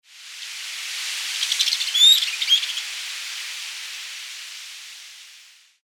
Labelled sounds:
Chilean Seaside Cinclodes (Cinclodes nigrofumosus)
- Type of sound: song
- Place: Punta de Tralca, San Antonio, V Region, Chile
- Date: 2003-10-15